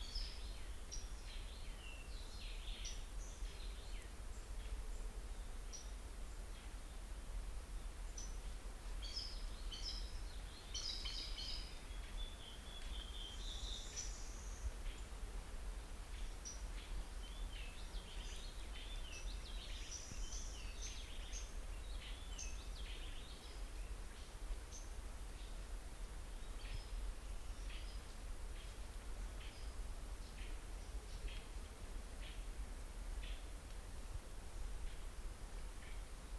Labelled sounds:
Pale-mandibled Aracari (Pteroglossus erythropygius)
- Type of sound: call